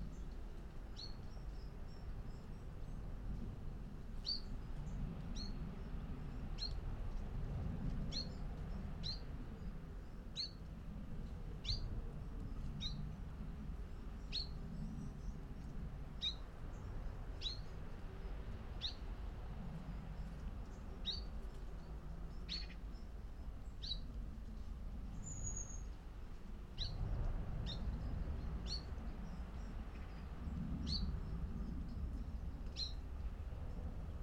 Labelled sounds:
Common Chiffchaff (Phylloscopus collybita)
- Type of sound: call